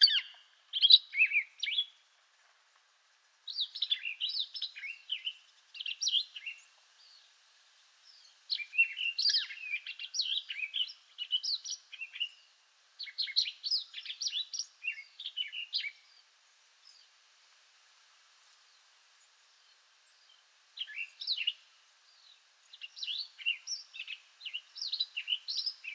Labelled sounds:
Townsend's Solitaire (Myadestes townsendi)